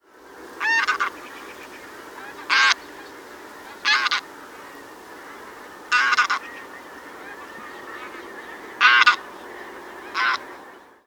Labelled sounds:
Greylag Goose (Anser anser)
- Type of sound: flight call
- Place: Eidsbotn, Levanger, Nord-Trøndelag, Norway
- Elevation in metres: 0
- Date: 2016-05-10 17:30